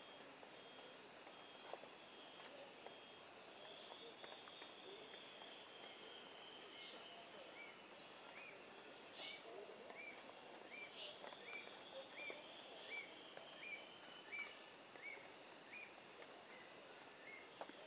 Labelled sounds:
Sclater's Antwren (Myrmotherula sclateri)
- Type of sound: song
- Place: Floresta Estadual do Antimary - Sena Madureira, Acre, Brazil
- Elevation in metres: 200
- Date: 2017-04-15 07:30